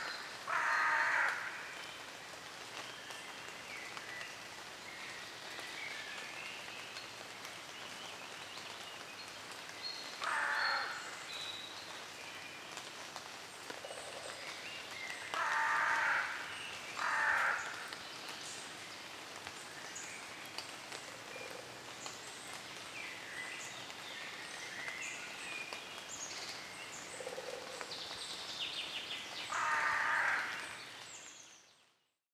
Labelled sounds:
Hooded Crow (Corvus cornix)
- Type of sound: call